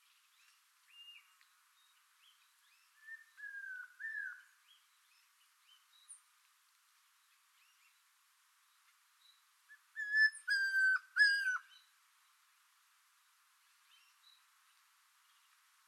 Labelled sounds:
Chestnut-crowned Antpitta (Grallaria ruficapilla)
- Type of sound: song